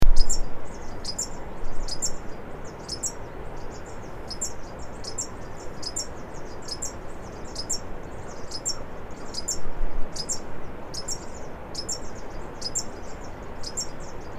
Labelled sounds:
Lesser Violetear (Colibri cyanotus)
- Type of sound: song
- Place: Santuario Historico Machu Picchu, Urubamba, Cuzco, Peru
- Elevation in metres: 2800
- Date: 2013-08-02 14:30
- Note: Bosque secundario, selva inca. Individuo diferente cada 50 m aprox